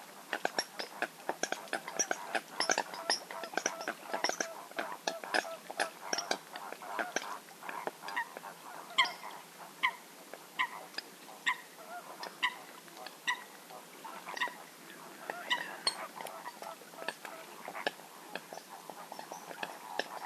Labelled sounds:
Eurasian Coot (Fulica atra)
- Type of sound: call